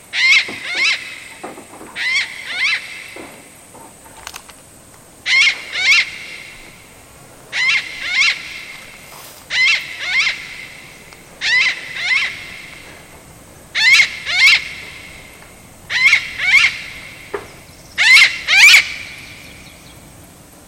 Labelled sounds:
Eclectus Parrot (Eclectus roratus)
- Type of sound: call